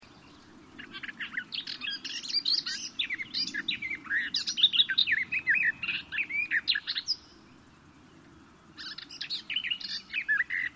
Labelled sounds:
Garden Warbler (Sylvia borin)
- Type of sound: song
- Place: Coll de Can Massana, Montserrat, Catalunya, Spain
- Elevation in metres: 500
- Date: 2016-07-04 11:32